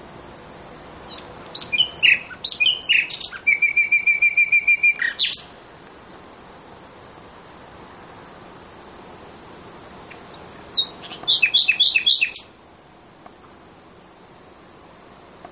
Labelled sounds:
Common Nightingale (Luscinia megarhynchos)
- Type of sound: song